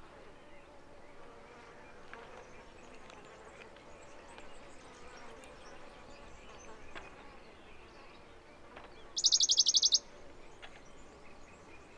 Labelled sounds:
Western Bonelli's Warbler (Phylloscopus bonelli)
- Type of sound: song